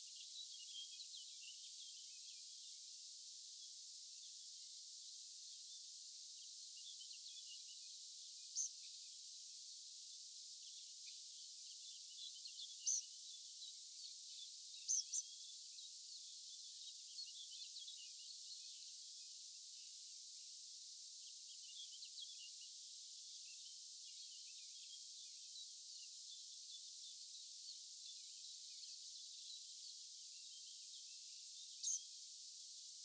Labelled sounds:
Tree Pipit (Anthus trivialis)
- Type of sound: flight call